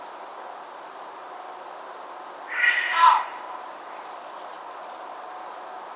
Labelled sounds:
Eurasian Bittern (Botaurus stellaris)
- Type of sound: flight call
- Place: Arnhem, Arnhem, Gelderland, Netherlands
- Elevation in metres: 10
- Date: 2019-09-24 06:31
- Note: calls simultaneously with Grey Heron... what are the odds